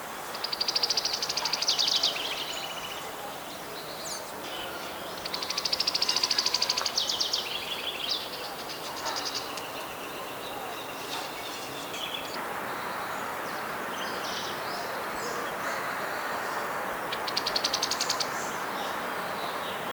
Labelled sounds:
Shiny Cowbird (Molothrus bonariensis)
- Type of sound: call
- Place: Campo Mourão, Paraná, Brazil
- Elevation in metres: 650
- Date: 2015-11-05 11:00